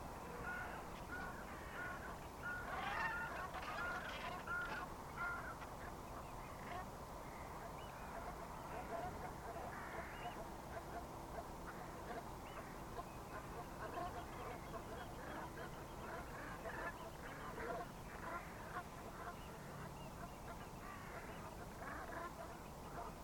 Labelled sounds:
Brant Goose (Branta bernicla)
- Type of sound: flight call
- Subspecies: hrota
- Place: Dungarvan, County Waterford, Ireland
- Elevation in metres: 0
- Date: 2021-01-15 09:30
- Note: small flock of Pale -bellied Brent flying close to the recorder, about 600 in the bay